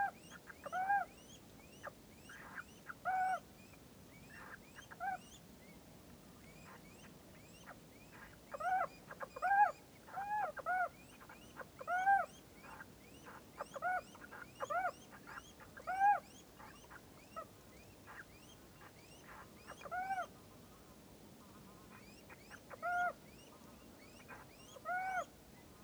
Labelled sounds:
Little Owl (Athene noctua)
- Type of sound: call